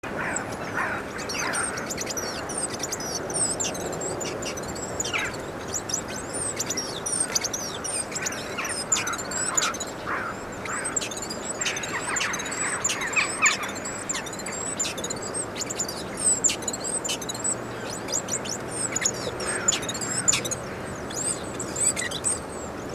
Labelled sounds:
Great Tit (Parus major)
- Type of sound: subsong
- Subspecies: major
- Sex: male
- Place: Cheboksary, gorod Cheboksary, Республика Чувашская - Чувашия, Russian Federation
- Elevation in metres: 190
- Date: 2015-02-22 10:00